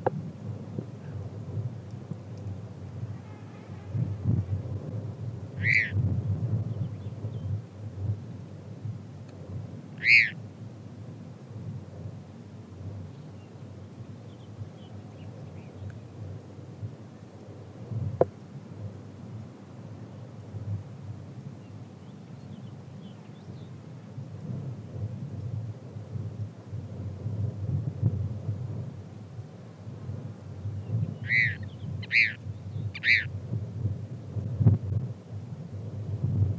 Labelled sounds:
Cassin's Kingbird (Tyrannus vociferans)
- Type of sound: call